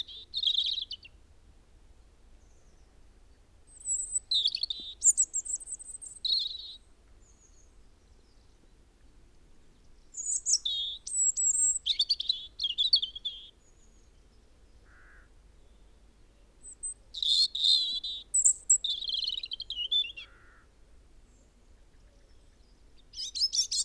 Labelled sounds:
European Robin (Erithacus rubecula)
- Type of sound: song
- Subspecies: melophilus
- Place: Ryedale District (near West Lutton), North Yorkshire, England, United Kingdom
- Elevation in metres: 100
- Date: 2022-01-23 08:52